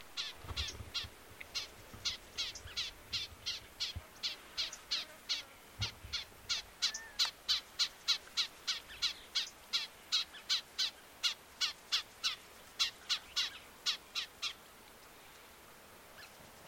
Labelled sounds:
Bell's Vireo (Vireo bellii)
- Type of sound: alarm call
- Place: San Simon, Cochise, Arizona, United States
- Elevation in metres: 1400
- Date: 2013-10-01 09:00